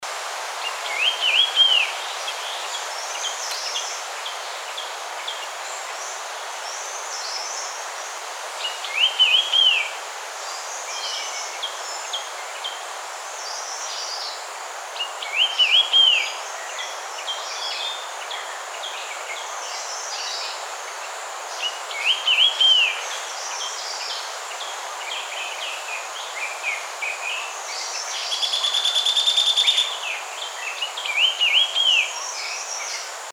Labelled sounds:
Rufous-backed Sibia (Leioptila annectens)
- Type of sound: song
- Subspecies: eximia
- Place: east of Ho Tuyen Lam Lake, Dalat Plateau, Lam Ha District, Lâm Đồng, Vietnam
- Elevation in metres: 1500
- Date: 2014-03-10 10:25
- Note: In tall canopy tree